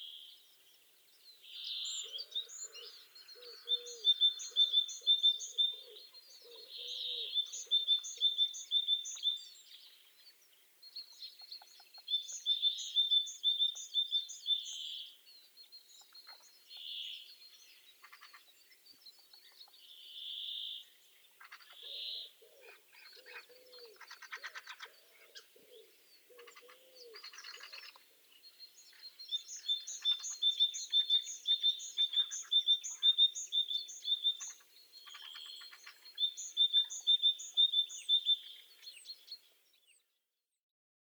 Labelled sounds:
Great Tit (Parus major)
- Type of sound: song